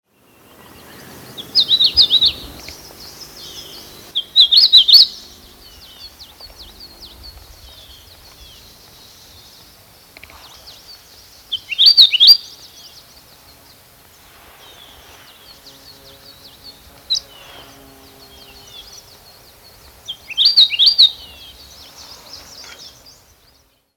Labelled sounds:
Whistler's Warbler (Phylloscopus whistleri)
- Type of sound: song
- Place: Dochu La, Bhutan
- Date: 2000-04-14